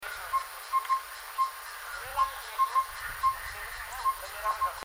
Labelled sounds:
Collared Owlet (Taenioptynx brodiei)
- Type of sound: song
- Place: pangot uttarakhand, India
- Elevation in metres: 2200
- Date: 2016-04-08 14:40